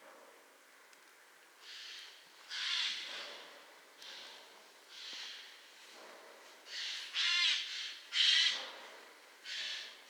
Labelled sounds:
Eurasian Jay (Garrulus glandarius)